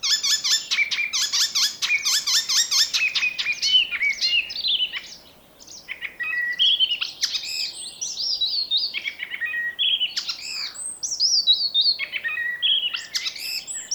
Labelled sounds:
Icterine Warbler (Hippolais icterina)
- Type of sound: song